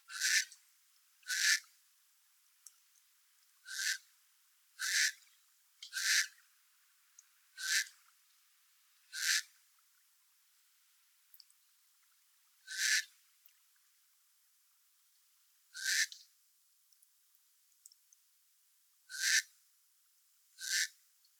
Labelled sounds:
American Barn Owl (Tyto furcata)
- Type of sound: call, , soft call by nest box
- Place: Magnuson Park, King County, Washington, United States
- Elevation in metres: 20
- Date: 2017-01-29 06:30
- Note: This owl, a mature bird who took up residence in this nest box sometime within the last 3 weeks, was perched in the open covered "porch" area of the nest box giving this soft call. It's the same call it was giving the night before when I visited